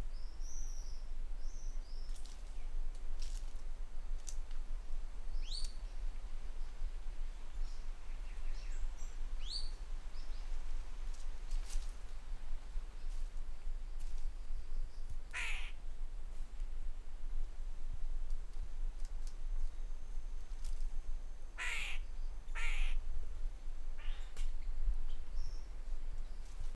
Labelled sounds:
Solitary Cacique (Cacicus solitarius)
- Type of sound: call